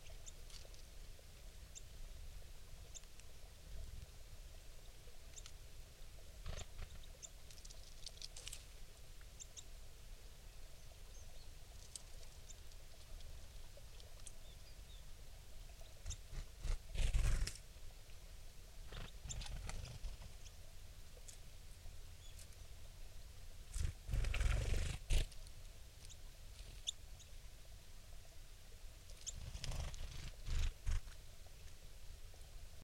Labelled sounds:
Red Crossbill (Loxia curvirostra)
- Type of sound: call